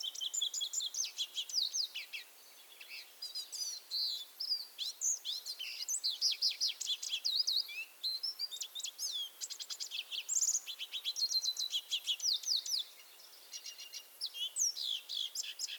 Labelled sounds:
Lesser Goldfinch (Spinus psaltria)